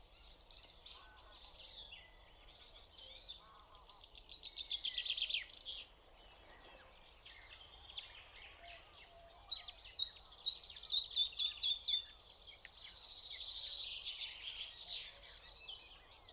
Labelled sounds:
Red-breasted Flycatcher (Ficedula parva)
- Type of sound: song